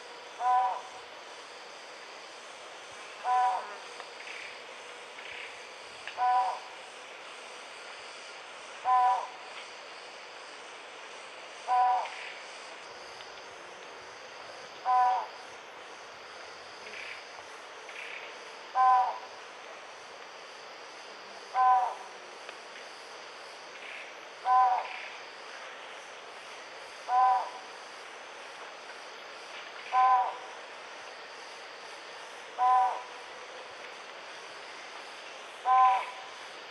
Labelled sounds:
Broad-billed Motmot (Electron platyrhynchum)